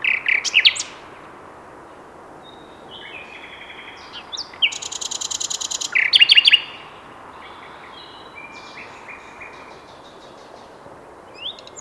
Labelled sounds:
Common Nightingale (Luscinia megarhynchos)
- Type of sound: song